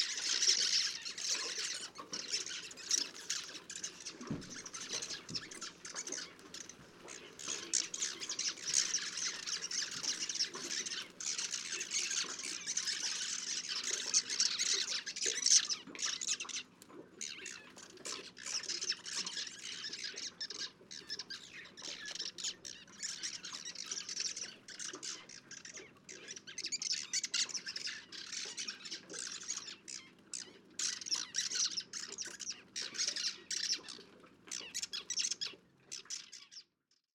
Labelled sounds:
Mossy-nest Swiftlet (Aerodramus salangana)